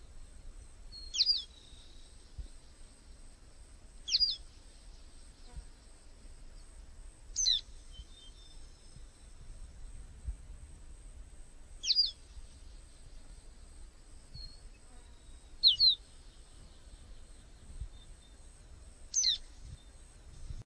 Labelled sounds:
Pearly-bellied Seedeater (Sporophila pileata)
- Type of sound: song